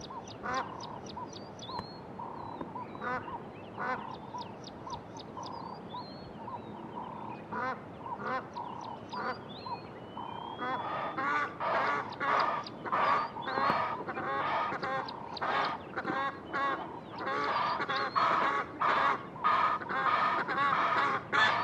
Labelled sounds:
Egyptian Goose (Alopochen aegyptiaca)
- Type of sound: call